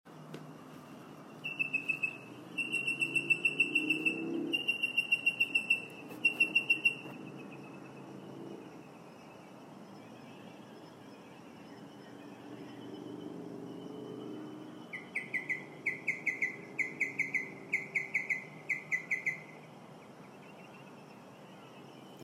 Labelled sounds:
Noisy Miner (Manorina melanocephala)
- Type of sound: call
- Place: Burwood, Burwood Council, New South Wales, Australia
- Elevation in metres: 40
- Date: 2017-10-29 5:18
- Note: Can you identify this bird? Typically begins pre-dawn before other birds. Call and answer pattern quickly becomes quite insistent and then fades away. I cannot see the bird(s) and they do not appear to move or fly away. The closest call is localised approx 15m away in amongst shrubs, bottlebrush, palm and citrus trees and other birds are audible within a radius of approx 300 metres or more for 4 to 6 minutes. I sometimes think I hear them faintly in the general area at dusk but not in this fixed location. This is an unedited clip